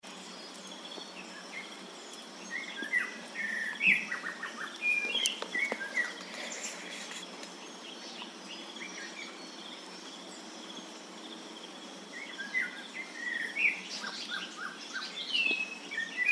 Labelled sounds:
White-browed Robin-Chat (Cossypha heuglini)
- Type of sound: song
- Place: Marangu, Moshi Rural, Kilimanjaro Region, Tanzania
- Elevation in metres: 1300
- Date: 2019-09-28 06:00
- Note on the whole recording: It was in the garden of the hotel Marangu